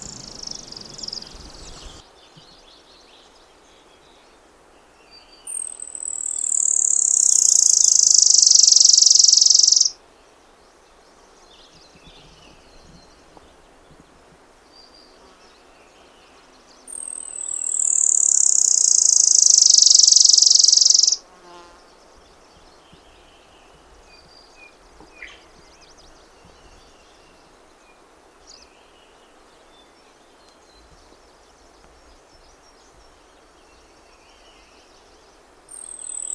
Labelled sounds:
Buff-barred Warbler (Phylloscopus pulcher)